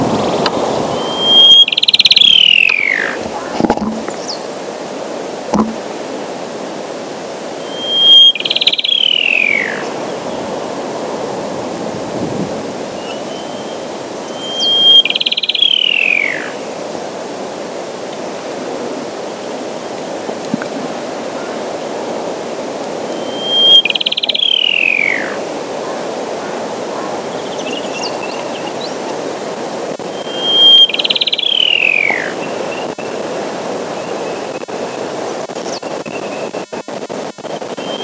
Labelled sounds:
African Rock Pipit (Anthus crenatus)
- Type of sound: song
- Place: bantoeshoek, Middelburg, Eastern Cape, South Africa
- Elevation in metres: 1362
- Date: 2017-01-21 17:30